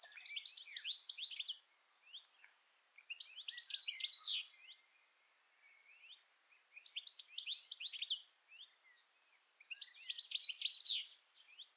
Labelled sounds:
European Goldfinch (Carduelis carduelis)
- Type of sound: song
- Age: adult
- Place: Kampinoski NP, Powiat warszawski zachodni, mazowieckie, Poland
- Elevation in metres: 100
- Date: 2020-05-07 20:30
- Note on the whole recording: on a birch with mistletoe